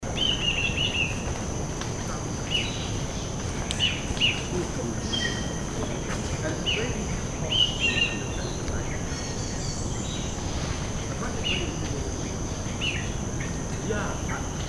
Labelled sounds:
Cinereous Bulbul (Hemixos cinereus)
- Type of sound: call
- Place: Telok Blangah Hill Park (Southern Ridges, Singapore), Singapore
- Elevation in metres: 70
- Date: 2018-12-16 10:00